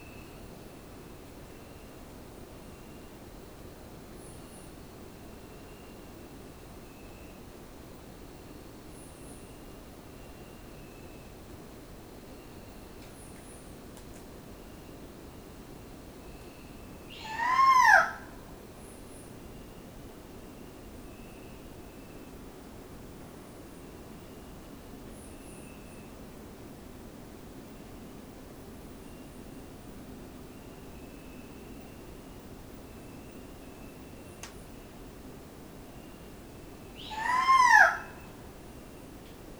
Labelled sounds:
Black-banded Owl (Strix huhula)
- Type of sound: call